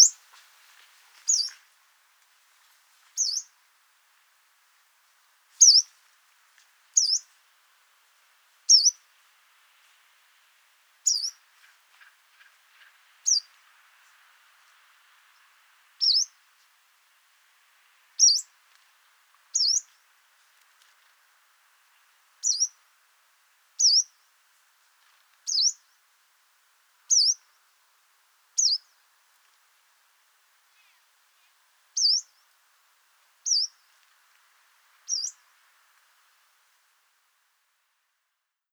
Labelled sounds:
Yellow-browed Warbler (Phylloscopus inornatus)
- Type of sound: call